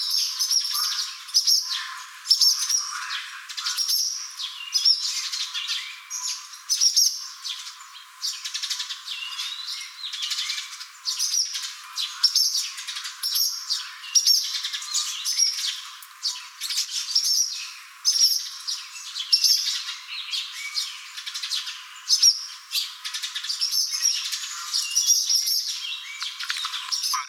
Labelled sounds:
Barn Swallow (Hirundo rustica)
- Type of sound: alarm call